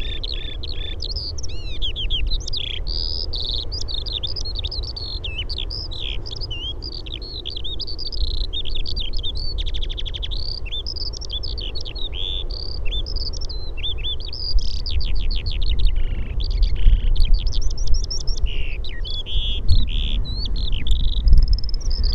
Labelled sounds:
Eurasian Skylark (Alauda arvensis)
- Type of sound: song